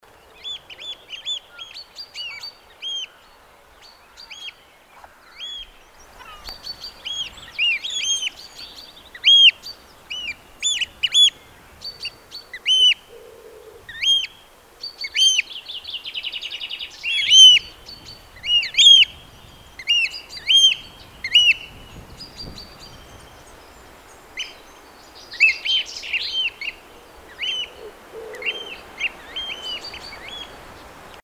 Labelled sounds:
Eurasian Oystercatcher (Haematopus ostralegus)
- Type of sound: call
- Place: Blackness, Falkirk, Scotland, United Kingdom
- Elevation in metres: 0
- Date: 2013-05-11 06:30
- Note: A large group of birds flying past and over the castle from the inlet to the main body of water